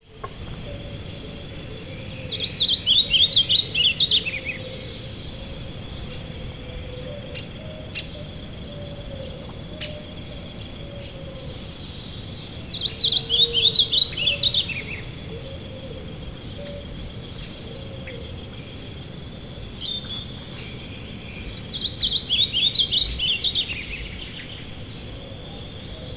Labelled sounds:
Southern Yellowthroat (Geothlypis velata)
- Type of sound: song
- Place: Floresta Estadual Edmundo Navarro de Andrade (FEENA), Rio Claro, São Paulo, Brazil
- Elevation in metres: 650
- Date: 2019-10-01 06:00